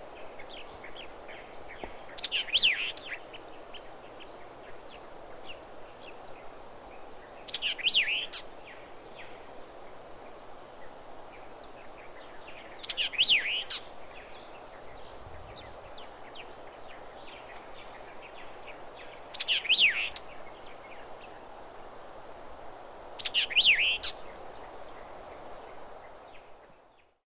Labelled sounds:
Thick-billed Vireo (Vireo crassirostris)
- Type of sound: song